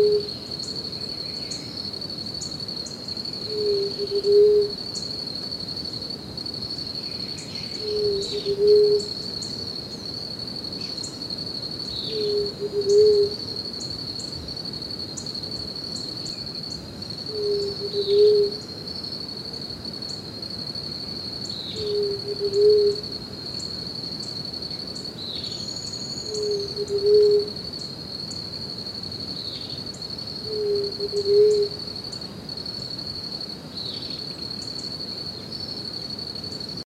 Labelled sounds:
Yungas Dove (Leptotila megalura)
- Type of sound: song